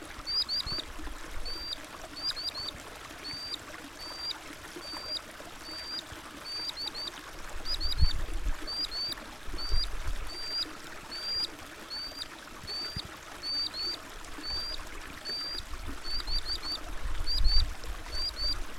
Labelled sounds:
Common Sandpiper (Actitis hypoleucos)
- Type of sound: alarm call
- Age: adult
- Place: Kilmory, Isle of Rum, Scotland, United Kingdom
- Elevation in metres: 10
- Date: 2021-06-18 11:40